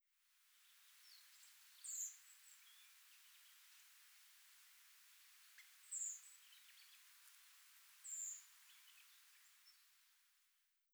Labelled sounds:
Redwing (Turdus iliacus)
- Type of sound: call
- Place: El Bierzo (near Carucedo), León, Castile and León, Spain
- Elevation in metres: 480
- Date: 2023-01-22 15:00